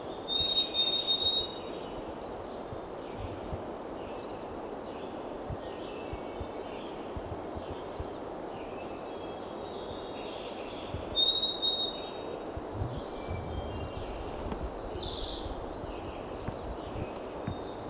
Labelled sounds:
White-throated Sparrow (Zonotrichia albicollis)
- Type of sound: song